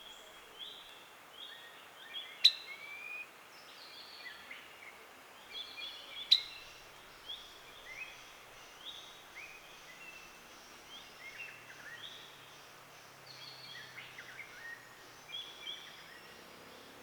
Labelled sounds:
Streaked Wren-Babbler (Gypsophila brevicaudata)
- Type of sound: alarm call